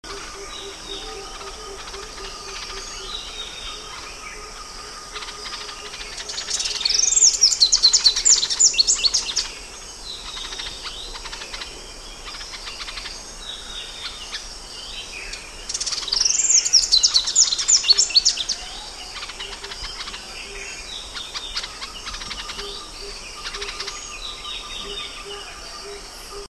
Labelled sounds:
Olive-bellied Sunbird (Cinnyris chloropygius)
- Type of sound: song
- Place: Mabira Forest, Uganda
- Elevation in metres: 1285
- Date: 2015-09-05 09:13